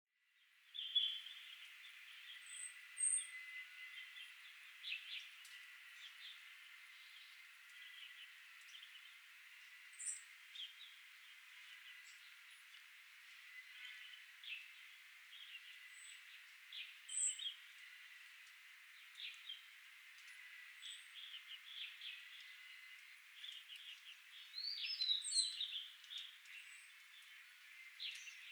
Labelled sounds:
Black-breasted Thrush (Turdus dissimilis)
- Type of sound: alarm call, call
- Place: Erhai Park, Dali, Yunnan, China
- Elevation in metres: 2000
- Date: 2021-07-20 08:30